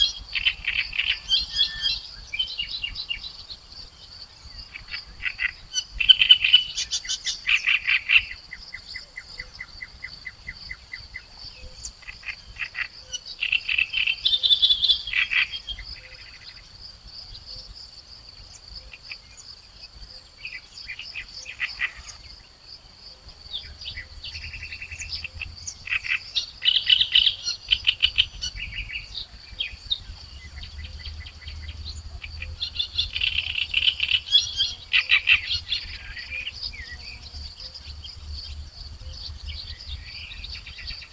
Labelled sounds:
Great Reed Warbler (Acrocephalus arundinaceus)
- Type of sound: song